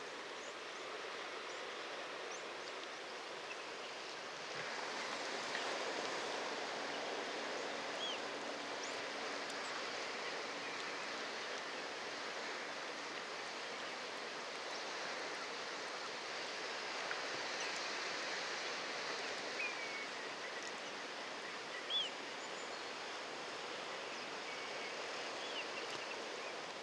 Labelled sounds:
Little Ringed Plover (Charadrius dubius)
- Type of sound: flight call